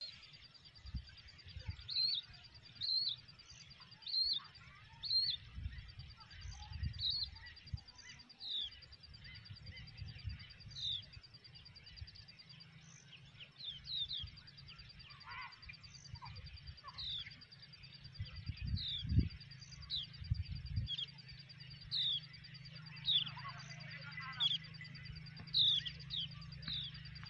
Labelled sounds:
Pale White-eye (Zosterops flavilateralis)
- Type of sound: call
- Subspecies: flavilateralis
- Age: adult
- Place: Mandegee farm, oloitoktok, Kenya
- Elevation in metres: 1500
- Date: 0202-12-06 16:47